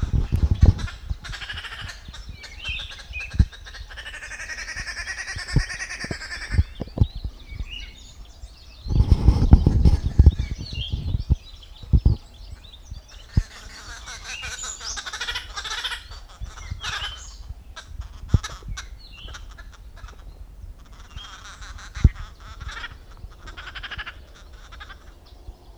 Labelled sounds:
Green Wood Hoopoe (Phoeniculus purpureus)
- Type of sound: call
- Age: adult
- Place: Popular bush along stream, near Alton, Paul Roux, Free State, South Africa
- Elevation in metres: 1500
- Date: 2023-04-21 09:00
- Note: family group